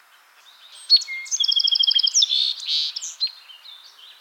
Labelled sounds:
Song Sparrow (Melospiza melodia)
- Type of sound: song
- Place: Colorado (near Hayden), Routt County, Colorado, United States
- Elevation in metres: 2000
- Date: 2017-06-02 07:38
- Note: This bird begins its song with a song element that reminds me of Eastern Towhee. In XC374115 I include a splice of just the "towhee" part of the song. Note that the three-part "towhee" part of the song here appears at the beginning of the Song Sparrow's song; however, this particular Song Sparrow also put this "towhee" part of the song elsewhere in the song; consult XC374118 for a comparison